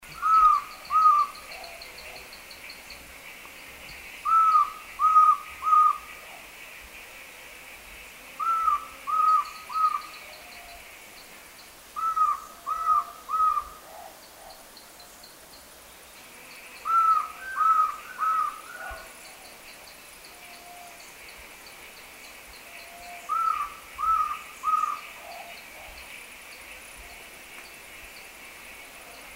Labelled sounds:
Running Coua (Coua cursor)
- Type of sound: song
- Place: Berenty Reserve, Toliara Prov., Madagascar
- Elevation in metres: 160
- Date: 2013-12-11 10:30